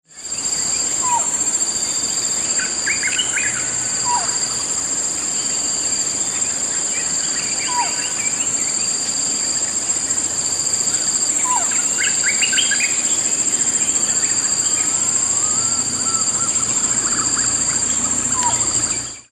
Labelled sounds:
Black-bellied Malkoha (Phaenicophaeus diardi)
- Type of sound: call
- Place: KSNP; Kuala Selangor, Selangor, Malaysia
- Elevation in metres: 10
- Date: 2016-03-02 06:30